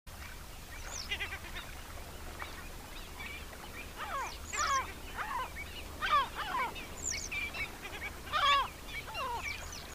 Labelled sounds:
Yellow-legged Gull (Larus michahellis)
- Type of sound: call
- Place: salinas de bonanza, sanlúcar de barrameda, cádiz, andalucía, Spain
- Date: 2016-06-18
- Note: Grabado en una zona de tablas de salina inundadas cerca de una colonia de cigueñuelas